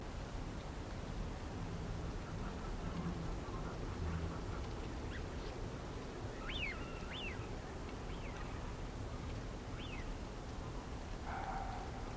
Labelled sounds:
Eurasian Wigeon (Mareca penelope)
- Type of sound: call
- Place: Driel, Overbetuwe, Gelderland, Netherlands
- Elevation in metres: 10
- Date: 2016-11-27 23:00
- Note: automatically recorded at night